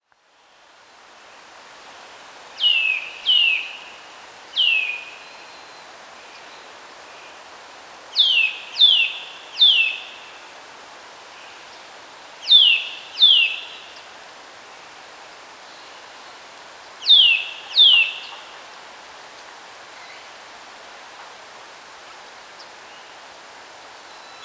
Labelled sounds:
Eurasian Nuthatch (Sitta europaea)
- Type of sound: song
- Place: Tychy, Tychy, śląskie, Poland
- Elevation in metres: 300
- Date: 2019-03-03 11:30
- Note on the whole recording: Deciduous forest, high pass filter 1200 Hz, ZOOM H1